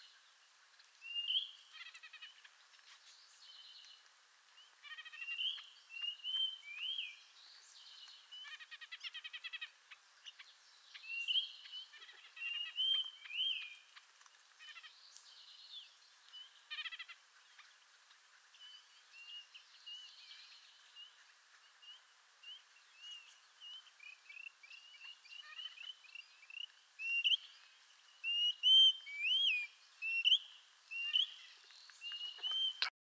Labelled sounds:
Greater Pewee (Contopus pertinax)